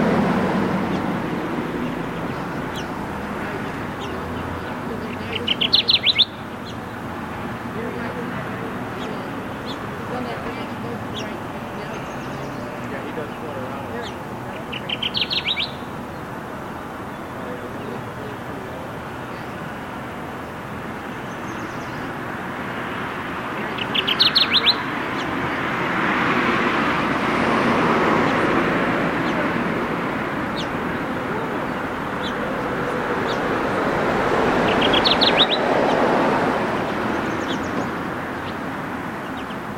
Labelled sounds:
Kirtland's Warbler (Setophaga kirtlandii)
- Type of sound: song